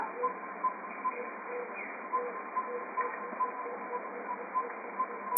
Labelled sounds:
Tambourine Dove (Turtur tympanistria)
- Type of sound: call
- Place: uMhlathuze Local Municipality (near Richards Bay), (South) Uthungulu DC, KwaZulu-Natal, South Africa
- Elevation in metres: 30
- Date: 2021-02-07 08:00